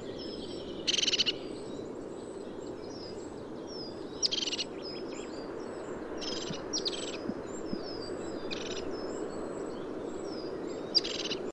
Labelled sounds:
European Crested Tit (Lophophanes cristatus)
- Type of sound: song